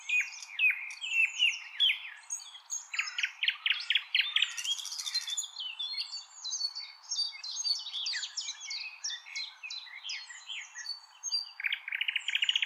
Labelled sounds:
Thrush Nightingale (Luscinia luscinia)
- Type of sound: song
- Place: Dahme-Spreewald (near Heidesee), Brandenburg, Germany
- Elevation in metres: 40
- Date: 2021-05-13 06:27